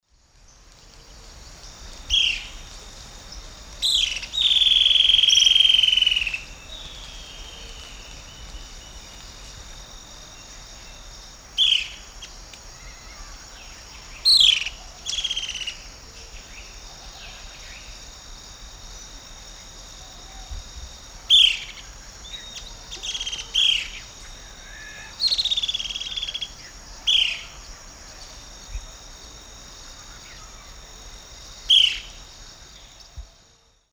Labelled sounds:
Streak-headed Woodcreeper (Lepidocolaptes souleyetii)
- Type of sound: call, song
- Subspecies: souleyetii
- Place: Loja: SW of Zapotillo, Ecuador
- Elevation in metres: 150